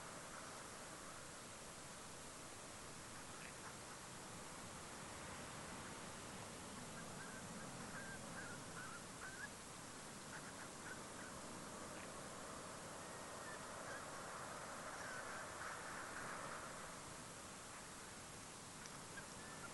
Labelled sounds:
Eurasian Whimbrel (Numenius phaeopus)
- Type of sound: chatter